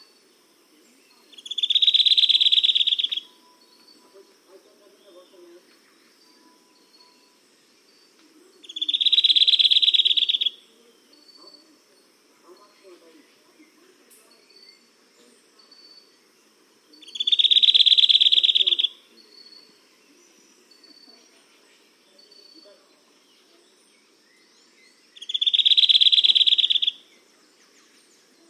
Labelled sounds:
Scalloped Antbird (Myrmoderus ruficauda)
- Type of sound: song
- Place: Lagoa dos Gatos, Pernambuco, Brazil
- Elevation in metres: 550
- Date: 2017-03-11 07:00